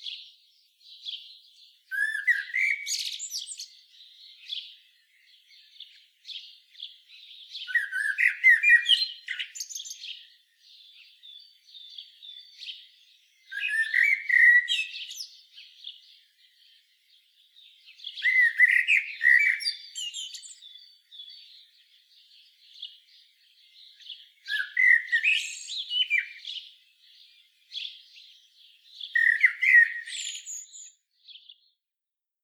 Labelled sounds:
Common Blackbird (Turdus merula)
- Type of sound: song